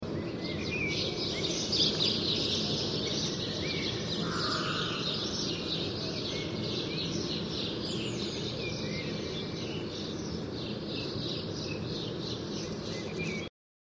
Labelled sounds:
House Sparrow (Passer domesticus)
- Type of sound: call
- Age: adult
- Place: Villeurbanne, Rhône, Auvergne-Rhône-Alpes, France
- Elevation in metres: 170
- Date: 2020-03-21 08:00